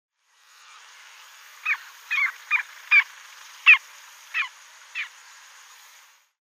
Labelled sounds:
Stilt Sandpiper (Calidris himantopus)
- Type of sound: flight call
- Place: Biolab Road, Canaveral National Seashore, Brevard County, Florida, United States
- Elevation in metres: 0
- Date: 2013-08-15 12:26
- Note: bird in flight along shore